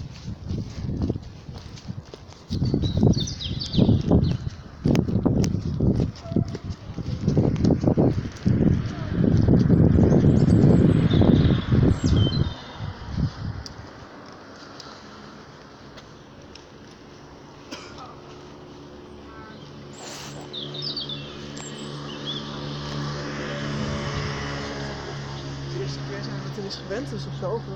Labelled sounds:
European Robin (Erithacus rubecula)